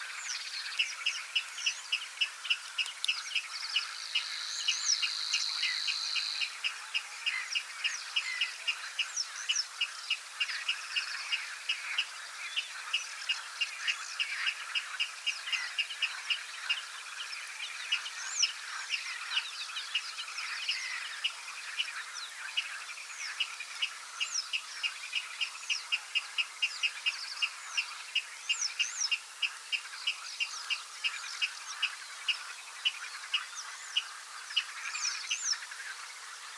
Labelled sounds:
Water Rail (Rallus aquaticus)
- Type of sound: call
- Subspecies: aquaticus
- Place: Unteres Odertal (Nationalpark)--Heuzugwiesen, Germany
- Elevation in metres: 0
- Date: 2023-05-31 20:30